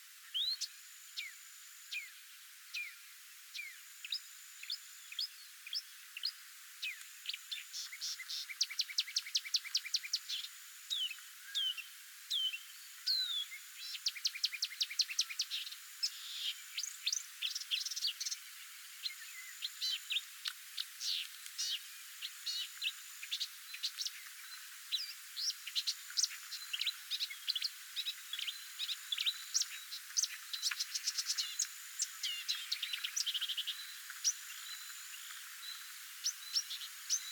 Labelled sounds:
Marsh Warbler (Acrocephalus palustris)
- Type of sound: song